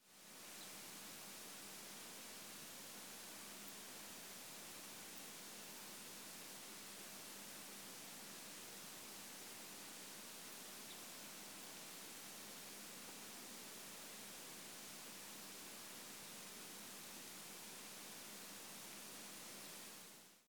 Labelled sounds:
Ortolan Bunting (Emberiza hortulana)
- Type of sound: nocturnal flight call
- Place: Cordes-sur-Ciel, Tarn, Occitanie, France
- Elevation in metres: 300
- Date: 2018-08-28 02:10